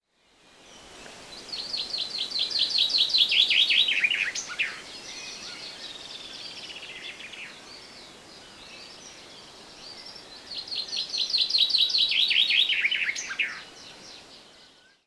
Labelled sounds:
Common Chaffinch (Fringilla coelebs)
- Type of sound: song
- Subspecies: moreletti
- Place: Furnas, São Miguel, Açores, Portugal
- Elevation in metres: 260
- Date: 2015-07-03 14:30